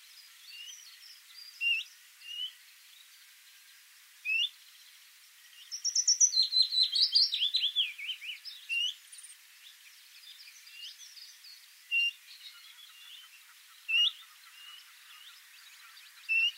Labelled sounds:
Willow Warbler (Phylloscopus trochilus)